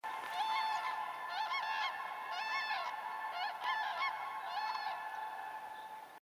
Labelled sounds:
Common Crane (Grus grus)
- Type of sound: call
- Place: Berlin, Spandau Forest, Germany
- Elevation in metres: 30
- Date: 2019-04-08 10:51